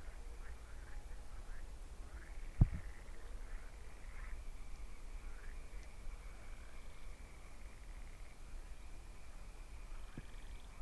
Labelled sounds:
Baillon's Crake (Zapornia pusilla)